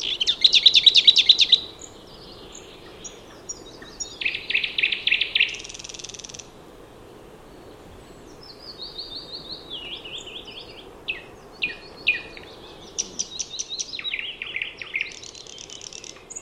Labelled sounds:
Lesser Whitethroat (Curruca curruca)
- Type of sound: song